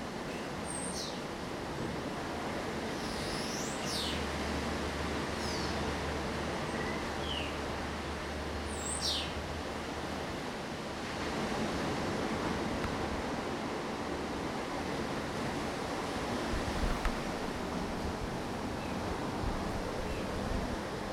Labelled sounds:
Spotless Starling (Sturnus unicolor)